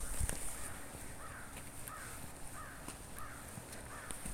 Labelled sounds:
American Crow (Corvus brachyrhynchos)
- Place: Les Laurentides Regional County Municipality (near Val-David), Laurentides, Quebec, Canada
- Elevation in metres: 400
- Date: 2022-09-27 15:30